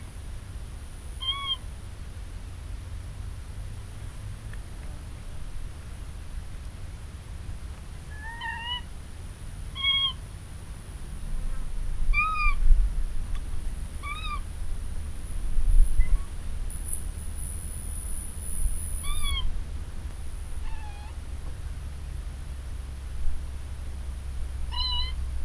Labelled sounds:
Sora (Porzana carolina)
- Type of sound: call